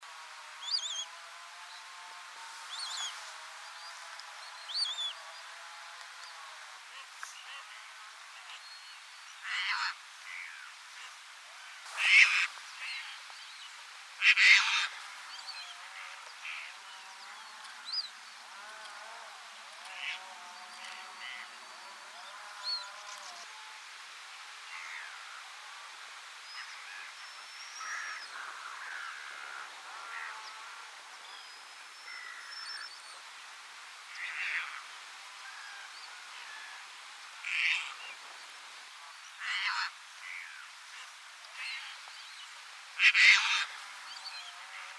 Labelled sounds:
Caspian Tern (Hydroprogne caspia)
- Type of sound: begging call, flight call
- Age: adult, juvenile
- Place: Świnoujście, Zachodniopomorskie, Poland
- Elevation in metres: 0
- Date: 2022-08-24 10:00